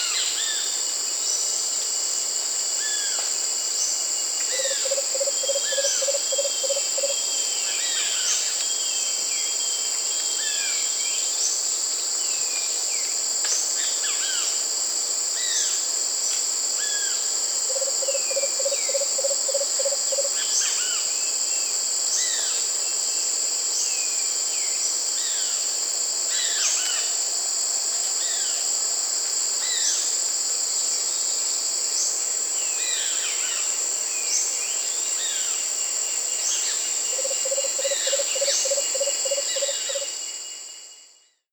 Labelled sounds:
Lemon-throated Barbet (Eubucco richardsoni)
- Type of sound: song